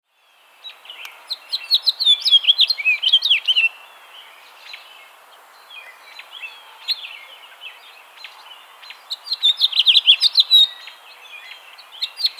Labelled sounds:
House Finch (Haemorhous mexicanus)
- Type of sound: song
- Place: Dordt College Prairie, Sioux, Iowa, United States
- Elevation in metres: 430
- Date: 2012-04-06 07:13
- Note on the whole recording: Singing from near the top of a spruce tree at the edge of a residential yard on the border of a restored prarie, approx 10m up. Subspecies assumed by location